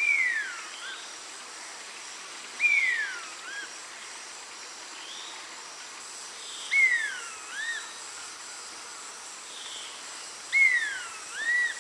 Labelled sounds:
Dusky-tailed Flatbill (Ramphotrigon fuscicauda)
- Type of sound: call